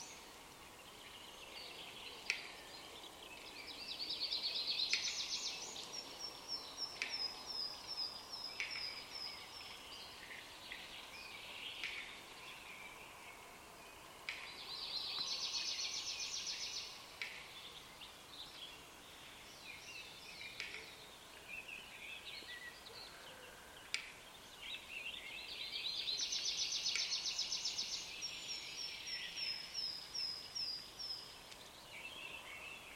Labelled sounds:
Western Capercaillie (Tetrao urogallus)
- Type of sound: song